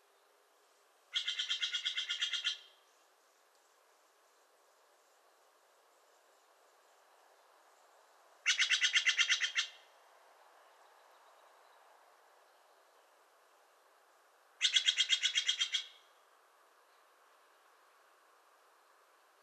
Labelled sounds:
Steller's Jay (Cyanocitta stelleri)
- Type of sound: call